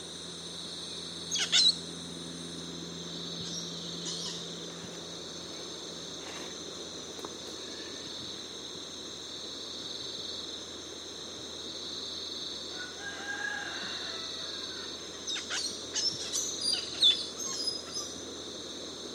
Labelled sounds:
Mindanao Racket-tail (Prioniturus waterstradti)
- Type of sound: call
- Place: Mount Kitanglad Range Natural Park (near Malaybalay City), Bukidnon, Northern Mindanao, Philippines
- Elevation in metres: 1700
- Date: 2016-03-24 09:00